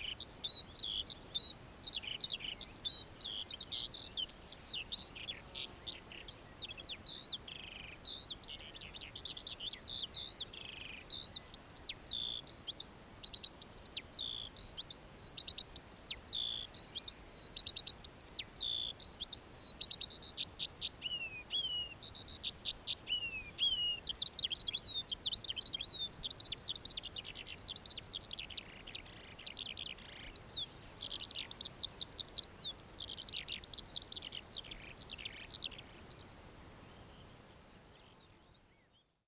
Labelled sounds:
Eurasian Skylark (Alauda arvensis)